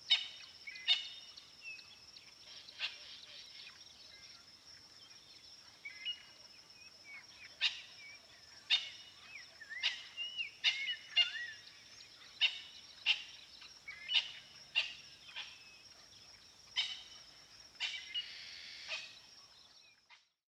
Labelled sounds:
Natal Spurfowl (Pternistis natalensis)
- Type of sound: call